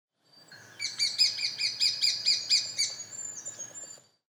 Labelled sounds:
Lesser Spotted Woodpecker (Dryobates minor)
- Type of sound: song
- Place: Gysinge area, Sweden
- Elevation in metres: 50
- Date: 2012-03-18 08:00